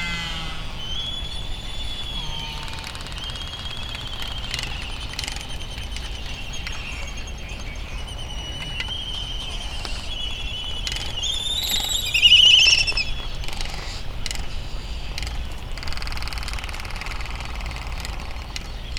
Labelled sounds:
Laysan Albatross (Phoebastria immutabilis)